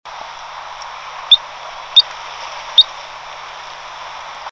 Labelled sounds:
Double-banded Plover (Charadrius bicinctus)
- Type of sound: call
- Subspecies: exilis
- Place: Enderby Island, New Zealand
- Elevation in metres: 25
- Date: 2000-11-26